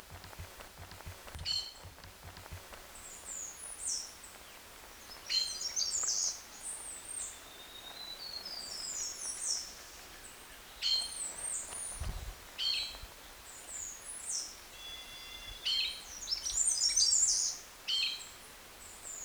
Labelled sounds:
Black-winged Parrot (Hapalopsittaca melanotis)
- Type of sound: call
- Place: Achira, Samaipata, Santa Cruz, Bolivia
- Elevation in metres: 1600
- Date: 2023-08-01 07:57
- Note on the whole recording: I am not sure about ID. We did not see the bird